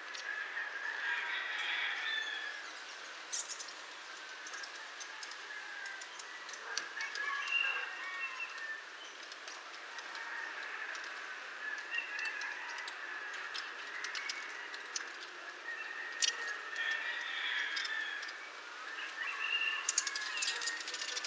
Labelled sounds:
Violet-crowned Hummingbird (Leucolia violiceps)